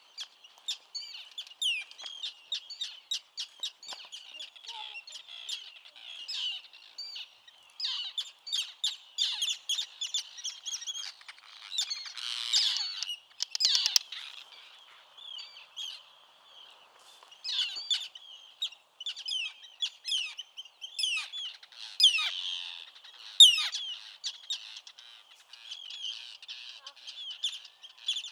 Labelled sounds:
Arctic Tern (Sterna paradisaea)
- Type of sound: call, various calls
- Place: Arnarstapi, Western Region, Iceland
- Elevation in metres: 10
- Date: 2018-07-14 11:00